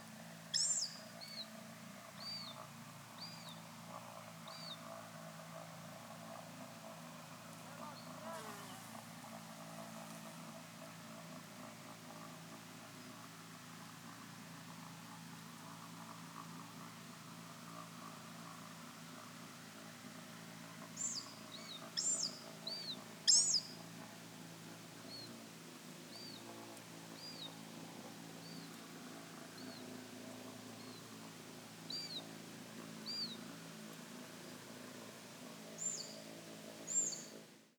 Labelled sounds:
Western Marsh Harrier (Circus aeruginosus)